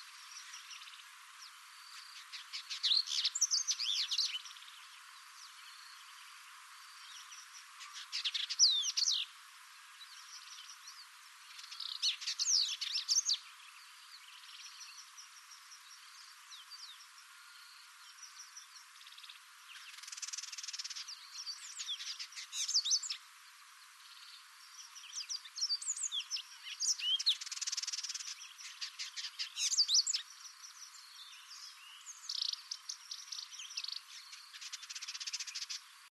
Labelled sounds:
Purple Indigobird (Vidua purpurascens)